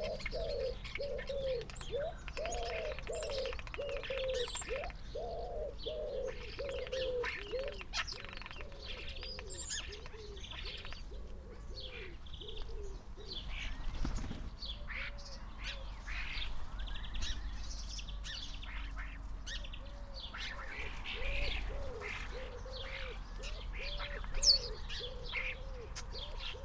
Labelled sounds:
Common Starling (Sturnus vulgaris)